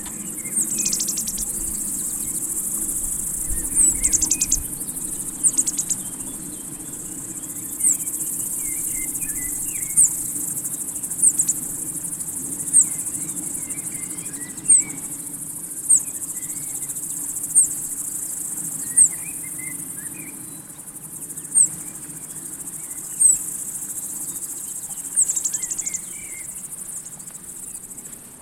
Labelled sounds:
Rock Bunting (Emberiza cia)
- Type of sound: song
- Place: Kanion Uvac, Municipality of Sjenica (near Družiniće), Serbia
- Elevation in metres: 1100
- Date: 2019-07-01 09:00